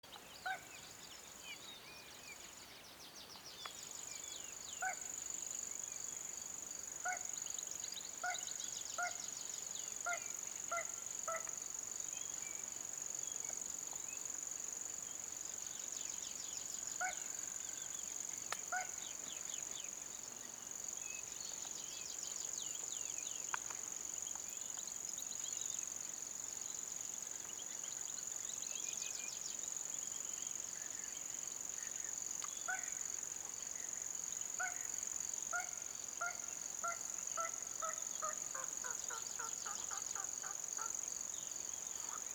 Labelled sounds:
Common Grasshopper Warbler (Locustella naevia)
- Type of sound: song
- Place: Novoe Arlanovo, Yalchiksky District, Chuvashia Republic, Russian Federation
- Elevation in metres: 130
- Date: 2023-05-27 17:00